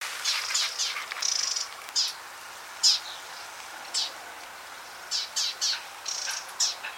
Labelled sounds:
Iago Sparrow (Passer iagoensis)
- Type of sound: call
- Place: Mindelo, São Vicente, Cape Verde
- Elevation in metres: 0
- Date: 2019-01-31 10:00